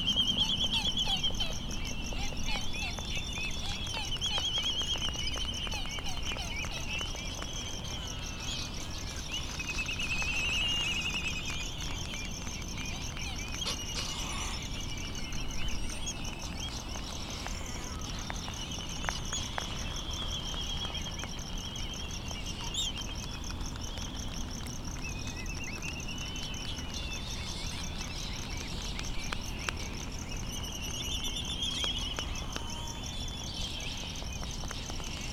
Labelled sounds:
Laysan Albatross (Phoebastria immutabilis)